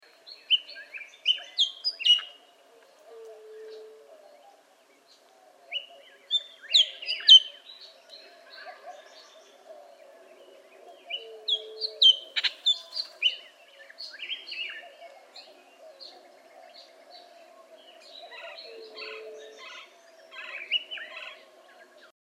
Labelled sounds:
Streak-backed Oriole (Icterus pustulatus)
- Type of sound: song
- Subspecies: microstictus
- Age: adult
- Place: Parque La Colorada, Álamos, Sonora, Mexico
- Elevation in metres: 400
- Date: 2019-07-26 07:38